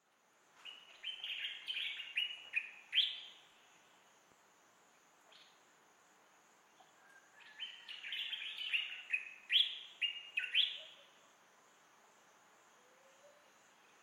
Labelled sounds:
Common Bulbul (Pycnonotus barbatus)
- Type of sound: song
- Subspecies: inornatus
- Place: Bamako rive droite, Mali
- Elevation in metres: 320
- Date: 2014-11-12 06:30